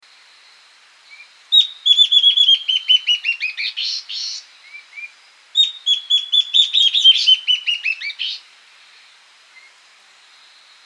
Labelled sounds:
Guianan Warbling Antbird (Hypocnemis cantator)
- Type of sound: song
- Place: La Escalera, Bolívar, Venezuela
- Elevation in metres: 1400
- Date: 2009-03-23